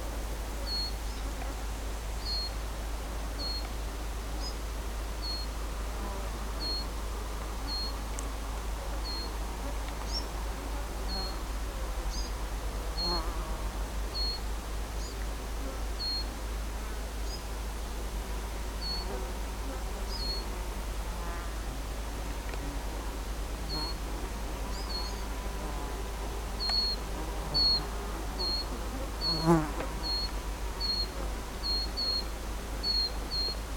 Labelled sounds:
Common Chiffchaff (Phylloscopus collybita)
- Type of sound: call